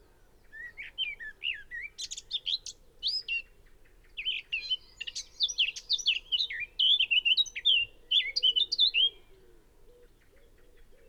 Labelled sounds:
Eurasian Blackcap (Sylvia atricapilla)
- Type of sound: song